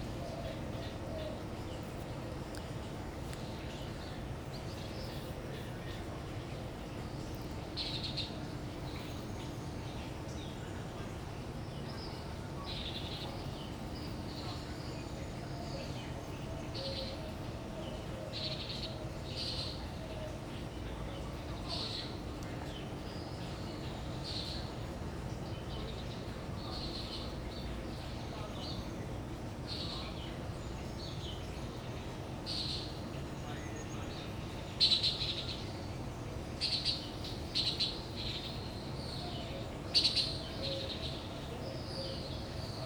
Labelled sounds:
Antillean Nighthawk (Chordeiles gundlachii)
- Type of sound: call